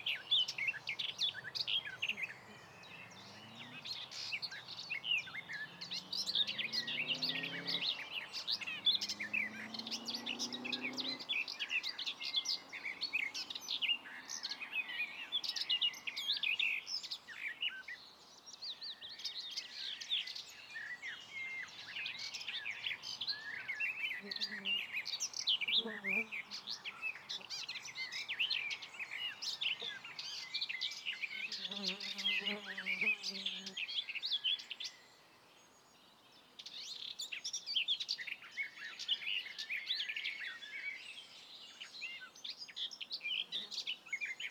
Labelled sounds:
Garden Warbler (Sylvia borin)
- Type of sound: song